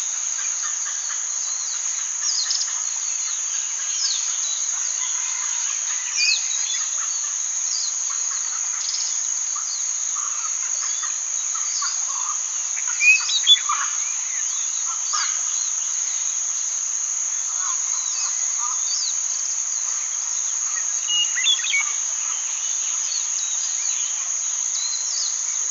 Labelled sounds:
Western Meadowlark (Sturnella neglecta)